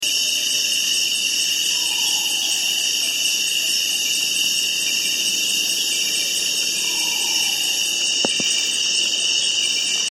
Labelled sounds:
Latham's Francolin (Peliperdix lathami)
- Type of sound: song
- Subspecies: lathami
- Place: Bobiri Butterfly Reserve, Ghana
- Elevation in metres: 220
- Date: 2014-03-07 19:30